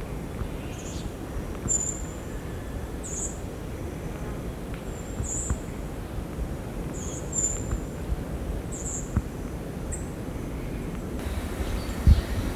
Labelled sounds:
Mottled Flowerpecker (Dicaeum tristrami)